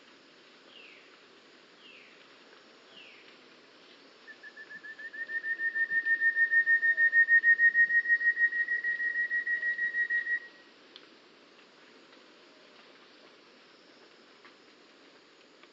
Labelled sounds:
Shining Flycatcher (Myiagra alecto)
- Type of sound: song